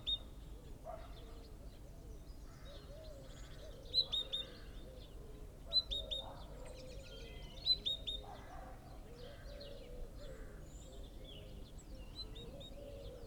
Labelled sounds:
Great Tit (Parus major)
- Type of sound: call